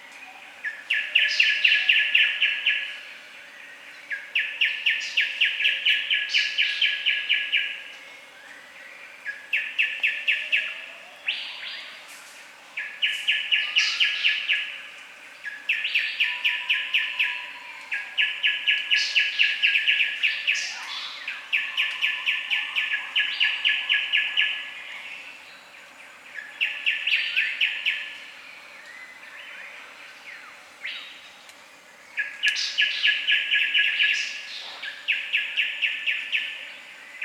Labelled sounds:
Pin-striped Tit-Babbler (Mixornis gularis)